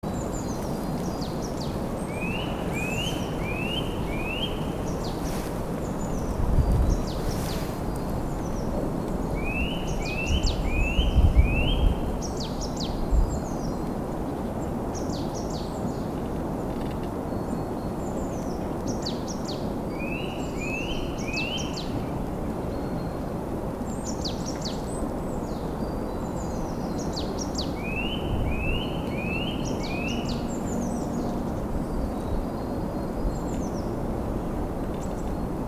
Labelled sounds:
Eurasian Nuthatch (Sitta europaea)
- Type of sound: call
- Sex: male
- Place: Cheboksary, gorod Cheboksary, Республика Чувашская - Чувашия, Russian Federation
- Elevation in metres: 190
- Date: 2014-03-22 11:00